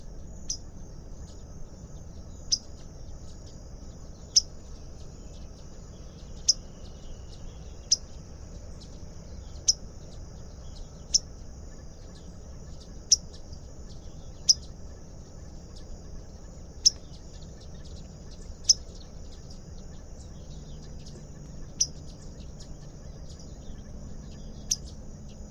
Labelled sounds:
Northern Waterthrush (Parkesia noveboracensis)
- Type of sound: call
- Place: Minatitlan, refineria de SAnta Alejandrina, Veracruz, Mexico
- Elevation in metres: 40
- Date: 2015-12-02 07:00